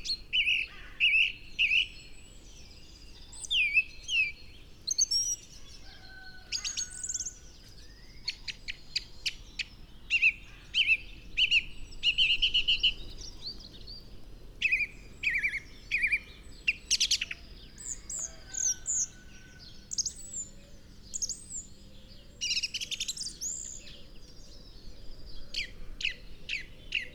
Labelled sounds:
Song Thrush (Turdus philomelos)
- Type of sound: song